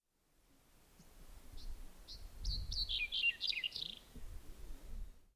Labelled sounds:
Red-headed Bunting (Emberiza bruniceps)
- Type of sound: song
- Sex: male
- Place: Enbekshikazakh District, Almaty Province, Kazakhstan
- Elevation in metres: 1200
- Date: 2017-06-28 10:00
- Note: Male singing from wires in gorge, then flying off